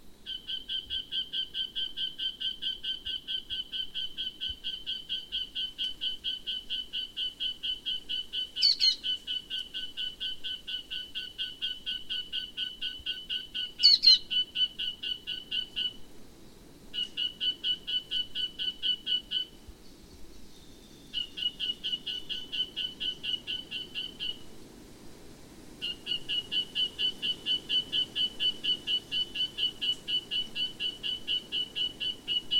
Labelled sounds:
Rwenzori Apalis (Oreolais ruwenzorii)
- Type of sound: song
- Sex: female, male
- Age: adult
- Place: Bufumbira (near Bwanjebe), Wilaya ya Kisoro, Mkoa wa Magharibi, Uganda
- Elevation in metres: 2500
- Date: 2005-11-20 15:00
- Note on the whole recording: No modification. A pair responded to playback after a couple of minutes. No exact coordinates, along the trail to Mt. Sabinyo